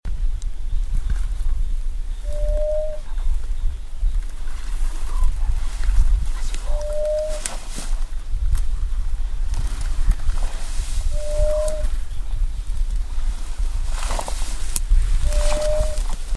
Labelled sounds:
Striped Flufftail (Sarothrura affinis)
- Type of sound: call
- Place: Somerset East, Western District, Eastern Cape, South Africa
- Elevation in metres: 800
- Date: 2016-08-25 20:00